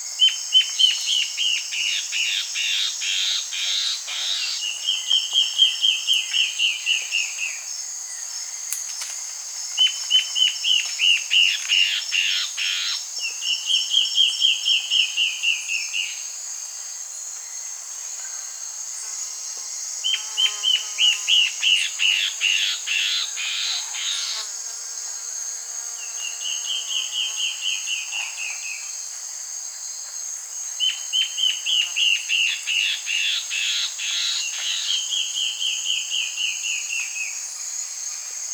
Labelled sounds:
Peruvian Warbling Antbird (Hypocnemis peruviana)
- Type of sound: song
- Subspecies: saturata
- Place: Sani Lodge, Sucumbíos, Ecuador
- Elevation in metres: 240
- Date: 2019-06-28 09:30